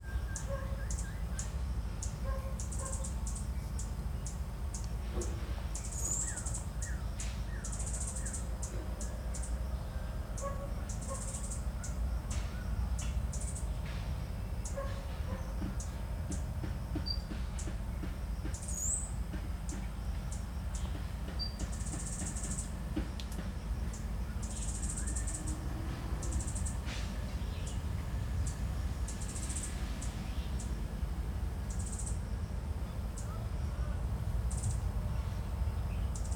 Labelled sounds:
Asian Stubtail (Urosphena squameiceps)
- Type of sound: alarm call, call
- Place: Datong Village, Meilan District, Haikou, Hainan, China
- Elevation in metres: 10
- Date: 2022-11-26 10:07